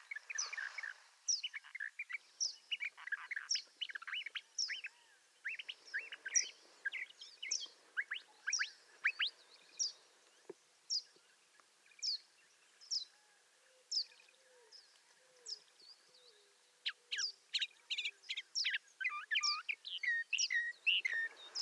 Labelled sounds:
Northern Mockingbird (Mimus polyglottos)
- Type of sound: song